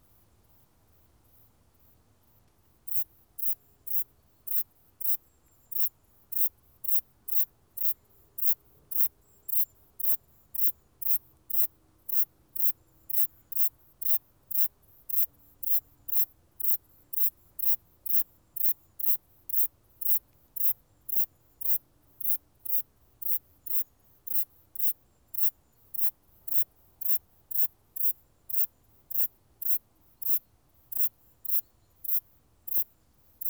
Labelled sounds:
Ephippiger diurnus
- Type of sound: calling song